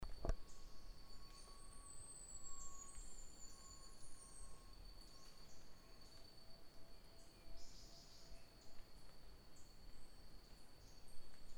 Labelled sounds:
Black Tinamou (Tinamus osgoodi)
- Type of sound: song
- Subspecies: hershkovitzi
- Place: Napo: Entrance to Narupa Reserve, Loreto road, Ecuador
- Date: 2017-12-08 07:00
- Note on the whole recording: Two birds started counter-singing at 6:20 more than 100 linear m away from each other. They continued singing until 8:40 at 5–15 min intervals. Recorded bird was singing in a deep creek, moving slowly in a small area. Habitat was old second-growth. Recorded with in-built microphone of a Zoom H4n. Volume is deficient